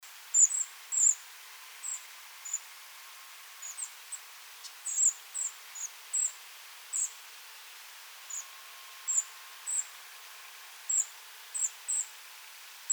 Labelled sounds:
Golden-crowned Kinglet (Regulus satrapa)
- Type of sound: call
- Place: Big Sky, Gallatin County, Montana, United States
- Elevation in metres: 1900
- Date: 2016-07-27 10:54
- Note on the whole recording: Flock calls